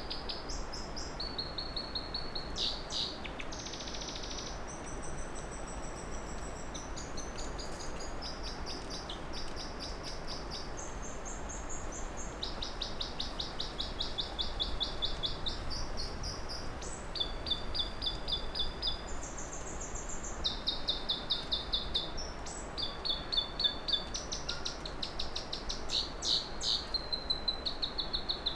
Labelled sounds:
South Island Robin (Petroica australis)
- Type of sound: song